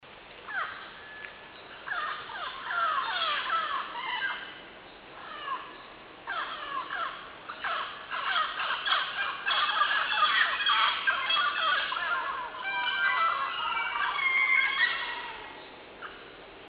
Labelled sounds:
Southern Mealy Amazon (Amazona farinosa)
- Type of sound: song
- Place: rio Madeira, Porto Velho, Rondônia, Brazil
- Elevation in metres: 120
- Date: 2011-02-26 09:00
- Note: Near of Abunã District, bank right of Madeira River!